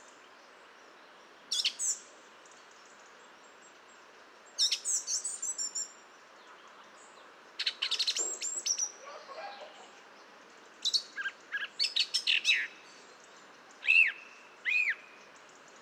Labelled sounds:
Song Thrush (Turdus philomelos)
- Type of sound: song